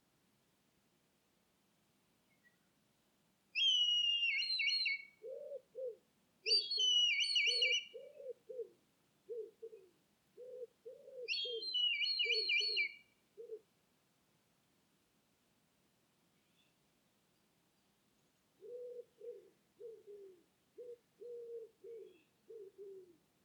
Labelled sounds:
Red Kite (Milvus milvus)
- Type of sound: call
- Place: Oder-Spree (near Spreenhagen), Brandenburg, Germany
- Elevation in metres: 40
- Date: 2023-07-21 10:20